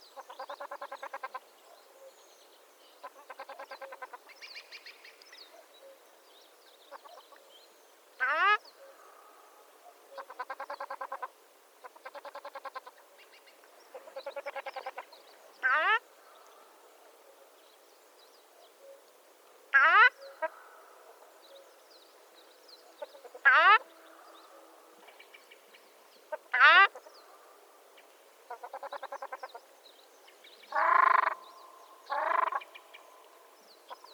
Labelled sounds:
Ruddy Shelduck (Tadorna ferruginea)
- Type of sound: call